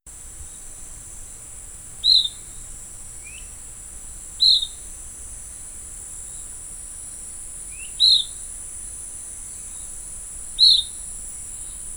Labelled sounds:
Tropical Pewee (Contopus cinereus)
- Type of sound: song
- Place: Torti, Panama
- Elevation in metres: 120
- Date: 2017-12-20 17:38